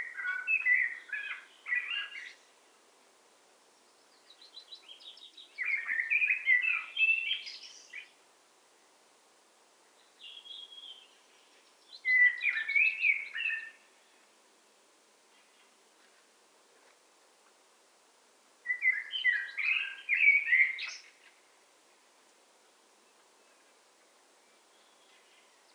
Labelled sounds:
Common Blackbird (Turdus merula)
- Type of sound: song